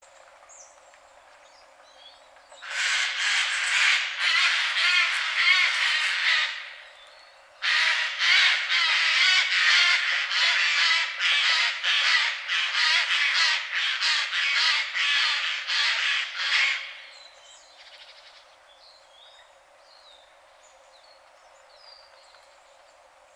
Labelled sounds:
Eurasian Jay (Garrulus glandarius)
- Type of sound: call, alarm call?
- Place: Gmina Iłowo-Osada (near Iłowo-Osada), Działdowo County, Warmian-Masurian Voivodeship, Poland
- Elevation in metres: 150
- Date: 2013-10-31 10:00
- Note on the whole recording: In old mixed forest, two birds in the crown of the tree